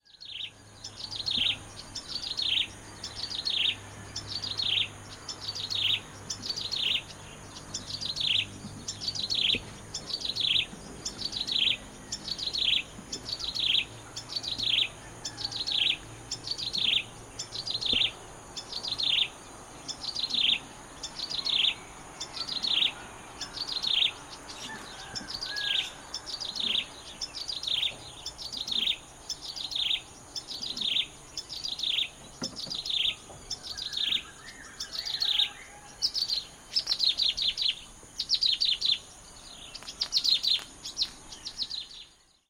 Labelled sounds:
Yellow-bellied Prinia (Prinia flaviventris)
- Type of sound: song
- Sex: male
- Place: Kinabatangan, Bahagian Sandakan, Sabah, Malaysia
- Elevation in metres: 0
- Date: 2018-02-14 07:00
- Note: Male singing strongly from tall clump of riverside grass, then flying off with wing snapping